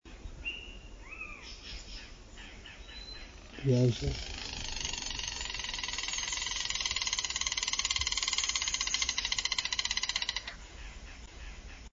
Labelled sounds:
Squirrel Cuckoo (Piaya cayana)
- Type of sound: call
- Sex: female, male
- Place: Tetãvore, Isla Yacyretá, Misiones, Paraguay
- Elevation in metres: 70
- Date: 2001-08-24 15:00
- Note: Call and rattle-call of one cuckoo of unknown sex. In a mixed flock in Monte San Rafael, a well preserved forest patch